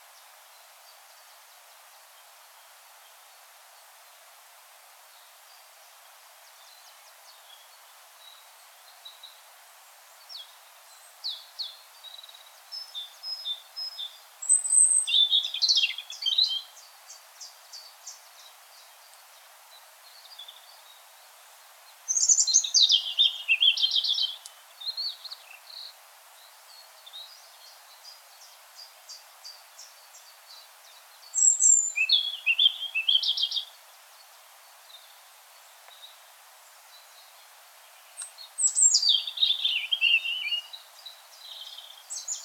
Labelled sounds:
European Robin (Erithacus rubecula)
- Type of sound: song